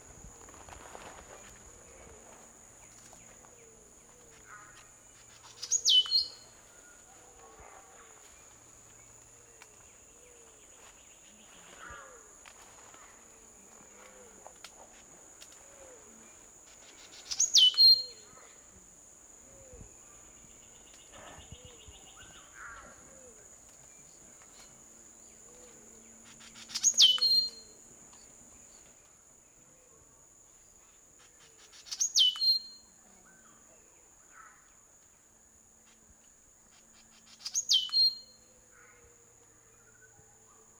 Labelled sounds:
Black Thicket Fantail (Rhipidura maculipectus)
- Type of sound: song